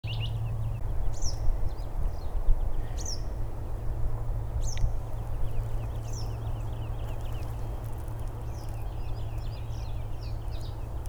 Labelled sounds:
Western Yellow Wagtail (Motacilla flava)
- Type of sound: call
- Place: Noyabrsk, Gorod Noyabr'sk, Yamalo-Nenetskiy, Russian Federation
- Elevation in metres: 90
- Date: 2018-06-01 17:30